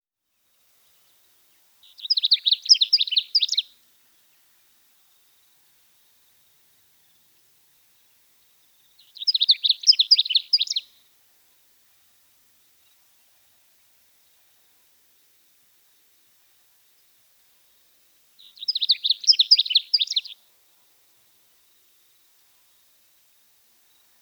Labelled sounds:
Bell's Sparrow (Artemisiospiza belli)
- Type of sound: song
- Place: Proctor Valley Rd, San Diego County, California, United States
- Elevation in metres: 170
- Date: 2023-05-20 07:35